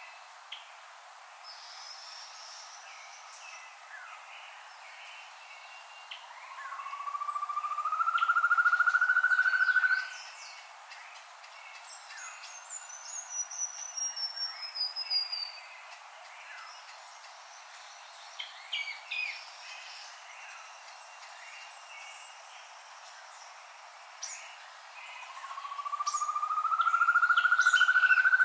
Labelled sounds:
Rufous-tailed Antthrush (Chamaeza ruficauda)
- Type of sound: song